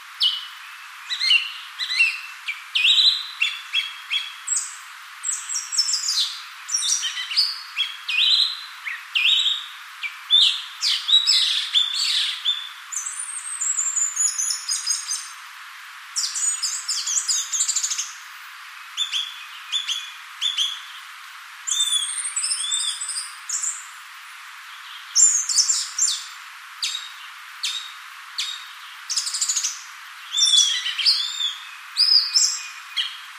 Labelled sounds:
Yellow-legged Thrush (Turdus flavipes)
- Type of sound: song
- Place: Green Trail, Reserva Ecológica de Guapiaçu, RJ, Brazil
- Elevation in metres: 170
- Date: 2015-08-20 07:00